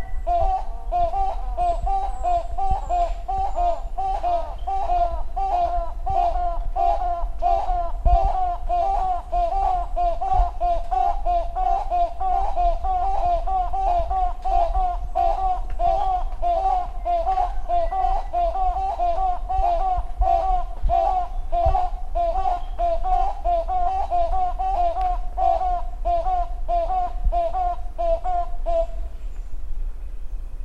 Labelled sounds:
Toucan Barbet (Semnornis ramphastinus)
- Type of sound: song